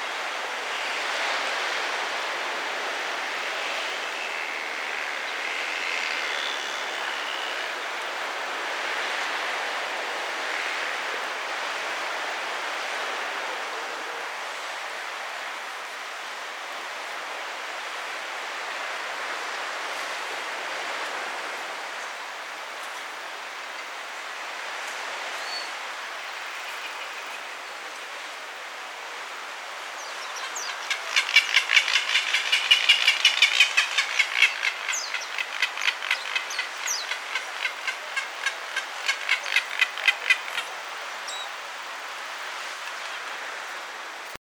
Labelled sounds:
Red-footed Booby (Sula sula)
- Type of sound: call
- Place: Kilauea, Kauai County, Hawaii, United States
- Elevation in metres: 10
- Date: 2016-04-02 16:00
- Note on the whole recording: Natural calls from birds as they flew in and landed at nesting colony on wooded cliffs